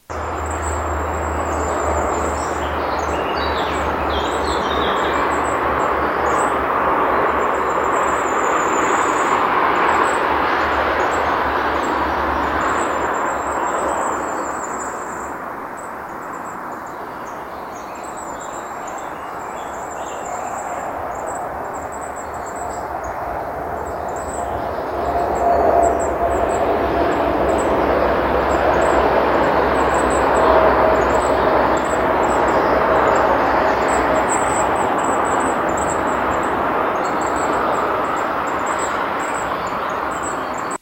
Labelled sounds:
Common Firecrest (Regulus ignicapilla)
- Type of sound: call, song
- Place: Skövde, Skövde Municipality, Västra Götaland County, Sweden
- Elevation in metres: 220
- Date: 2023-06-03 08:00